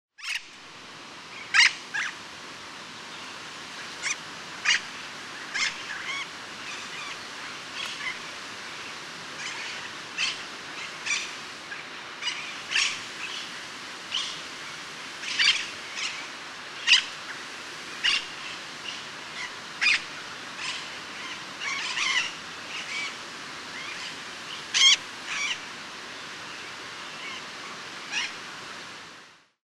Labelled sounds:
Austral Parakeet (Enicognathus ferrugineus)
- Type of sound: call
- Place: Vilches area, VII Región, Chile
- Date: 2018-11-30 18:30